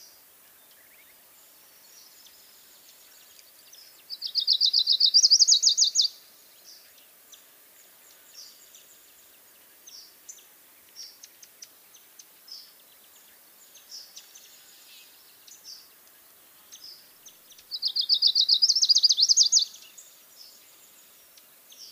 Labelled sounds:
Lucy's Warbler (Leiothlypis luciae)